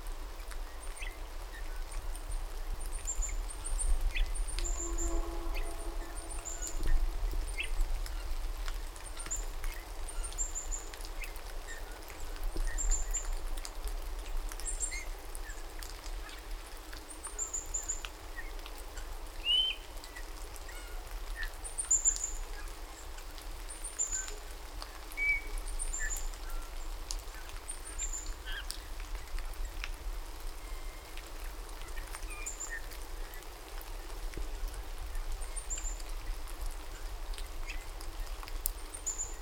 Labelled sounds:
Eurasian Bullfinch (Pyrrhula pyrrhula)
- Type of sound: song